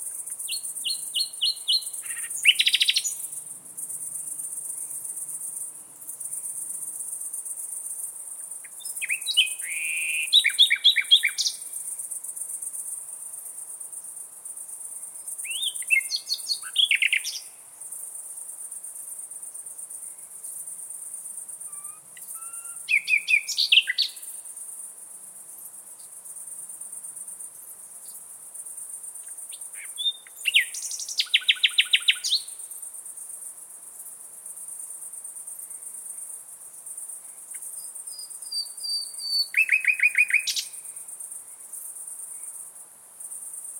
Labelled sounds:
Common Nightingale (Luscinia megarhynchos)
- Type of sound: song